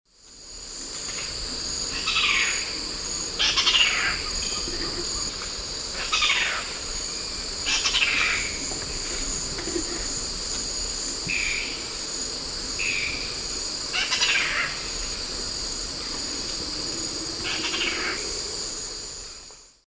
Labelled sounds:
Squirrel Cuckoo (Piaya cayana)
- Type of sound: call
- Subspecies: mesura
- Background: unidentified (bird?)
- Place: Sucumbíos: 'Sacha Lodge', n bank Río Napo, Ecuador
- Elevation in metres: 220